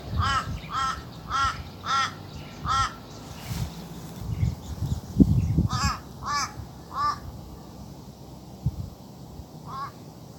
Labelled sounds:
Torresian Crow (Corvus orru)
- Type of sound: song
- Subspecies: cecilae
- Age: adult
- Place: Lee Point, Darwin Municipality, Northern Territory, Australia
- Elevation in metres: 10
- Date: 2021-07-07 09:45